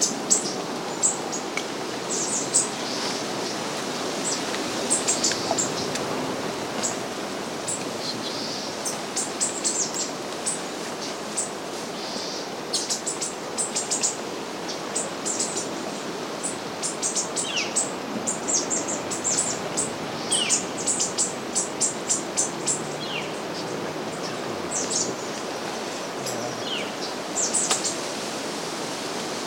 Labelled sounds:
Chestnut-backed Chickadee (Poecile rufescens)
- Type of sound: call